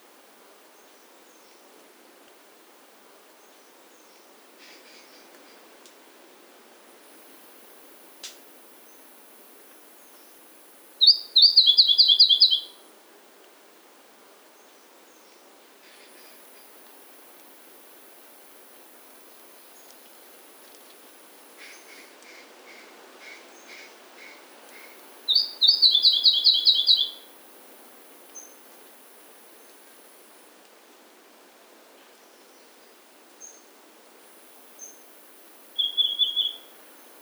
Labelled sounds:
White-spectacled Warbler (Phylloscopus intermedius)